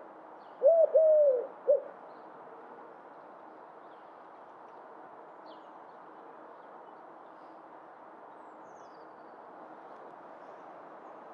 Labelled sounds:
Eurasian Collared Dove (Streptopelia decaocto)